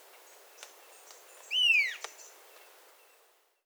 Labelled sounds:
Olive-backed Woodcreeper (Xiphorhynchus triangularis)
- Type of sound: call
- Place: Fundo Alto Nieva, San Martin dept, Peru
- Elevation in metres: 1900
- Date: 2023-11-09 07:00